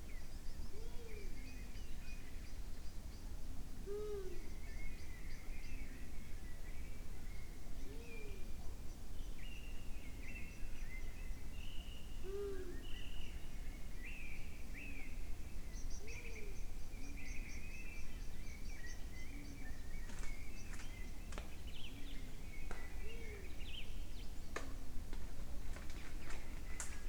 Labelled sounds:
Long-eared Owl (Asio otus)
- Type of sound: song